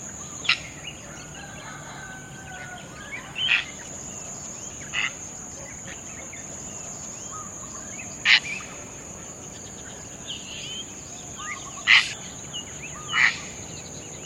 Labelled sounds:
Purple Heron (Ardea purpurea)
- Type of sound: flight call
- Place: Tempasuk paddyfields, Kota Belud, Sabah, Borneo, Malaysia
- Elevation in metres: 10
- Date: 2013-08-13 10:00